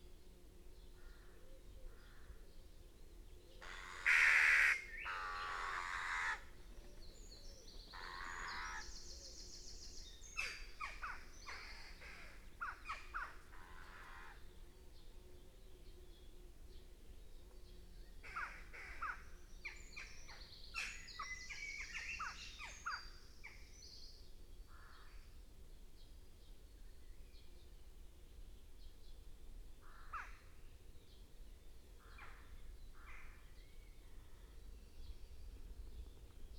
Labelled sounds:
Western Jackdaw (Coloeus monedula)
- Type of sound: call